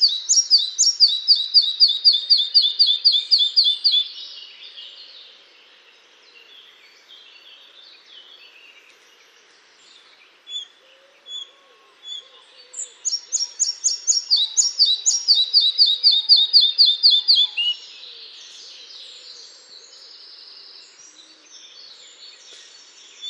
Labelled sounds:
Red-breasted Flycatcher (Ficedula parva)